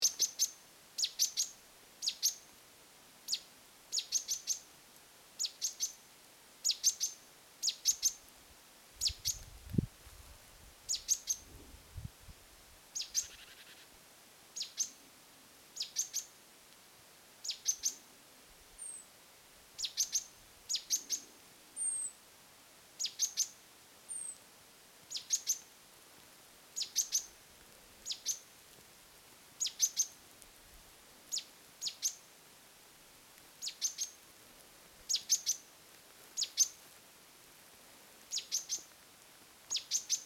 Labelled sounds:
Great Tit (Parus major)
- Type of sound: song
- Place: Torgu Parish, Saaremaa, Estonia
- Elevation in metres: 10
- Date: 2015-02-28 17:30
- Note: Marsh Tit-type of mimicking